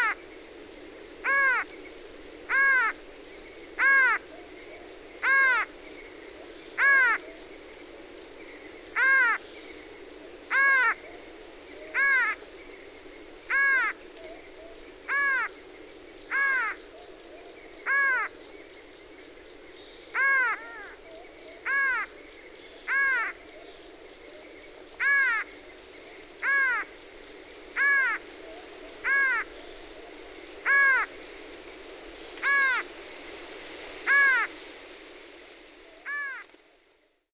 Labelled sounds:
Variable Antshrike (Thamnophilus caerulescens)
- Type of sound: call